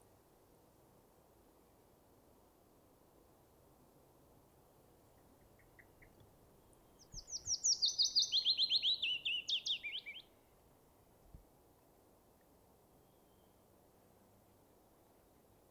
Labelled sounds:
Willow Warbler (Phylloscopus trochilus)
- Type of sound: song